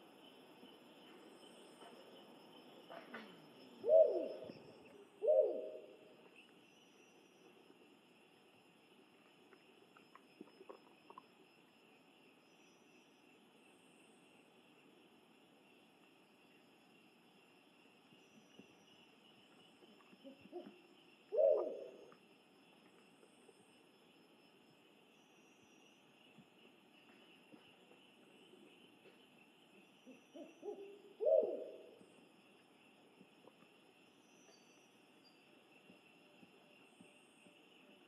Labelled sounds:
Black-banded Owl (Strix huhula)